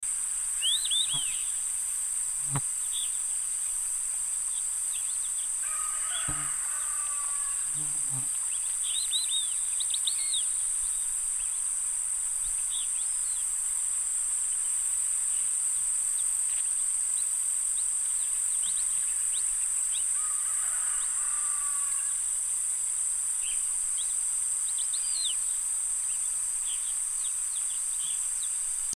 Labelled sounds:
White-faced Whistling Duck (Dendrocygna viduata)
- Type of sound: call
- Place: Caxambu do Sul, Santa Catarina, Brazil
- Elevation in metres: 350
- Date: 2010-01-28